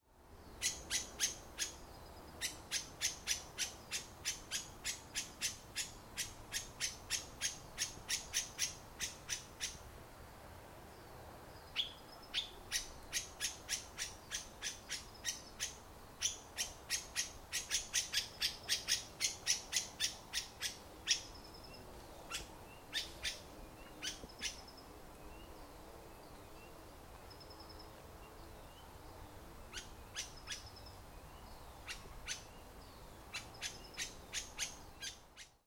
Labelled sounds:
Dark-capped Bulbul (Pycnonotus tricolor)
- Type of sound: call
- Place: Mbombela (near White River), Ehlanzeni, Mpumalanga, South Africa
- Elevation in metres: 900
- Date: 2017-03-26 17:00
- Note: Bird in dense foliage calling from lush garden